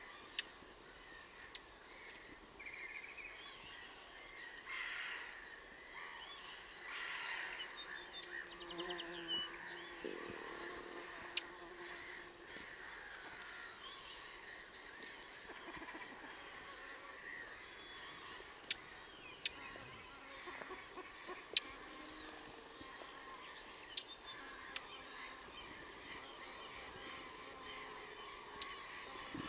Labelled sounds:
Lesser Whitethroat (Curruca curruca)
- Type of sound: call, flight call
- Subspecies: curruca
- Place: Sääre, Saaremaa Parish, Saare maakond, Estonia
- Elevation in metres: 0
- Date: 2020-07-10 06:00